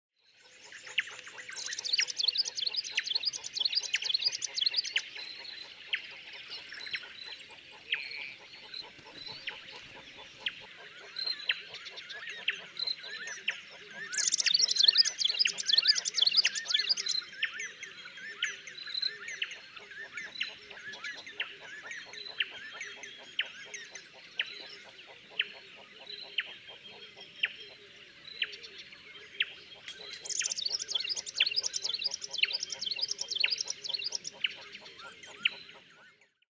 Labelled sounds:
Tiny Cisticola (Cisticola nana)